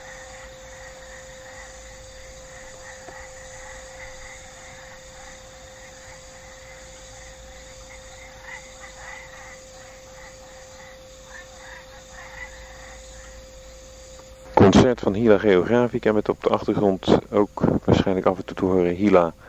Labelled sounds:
Boana raniceps